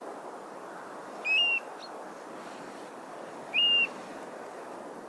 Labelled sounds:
European Golden Plover (Pluvialis apricaria)
- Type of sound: flight call
- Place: Kortrijk, West-Vlaanderen, Vlaanderen, Belgium
- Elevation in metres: 50
- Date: 2016-11-25 10:00